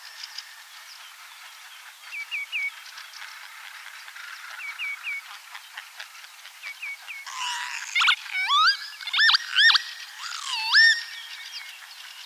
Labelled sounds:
Northern Lapwing (Vanellus vanellus)